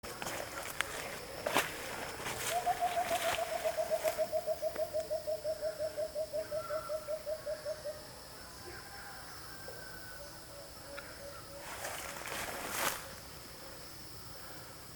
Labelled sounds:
Philippine Coucal (Centropus viridis)
- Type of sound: song
- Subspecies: mindorensis
- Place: Puerto Galera, Oriental Mindoro, MIMAROPA, Philippines
- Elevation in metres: 340
- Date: 2016-10-11 07:30